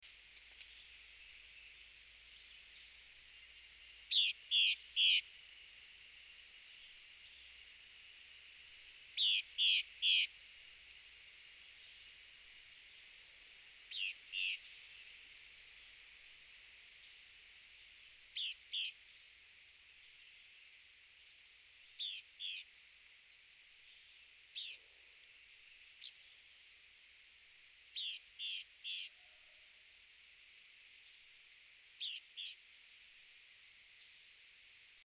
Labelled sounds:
Star-throated Antwren (Rhopias gularis)
- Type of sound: call
- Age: adult
- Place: Tijuca National Park, Rio de Janeiro, RJ, Brazil
- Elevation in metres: 600
- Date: 2019-10-12 08:57